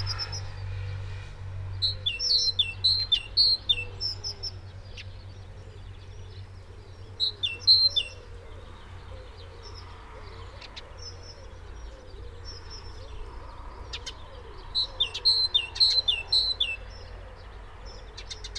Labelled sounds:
Great Tit (Parus major)
- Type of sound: call